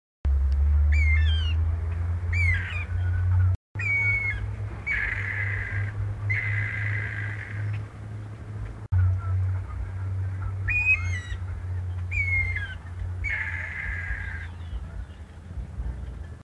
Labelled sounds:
Guira Cuckoo (Guira guira)
- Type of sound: song
- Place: Caatinga da Serra Alta - Mata grande - Alagoas - Brasil, Brazil
- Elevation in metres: 400
- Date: 2012-07-29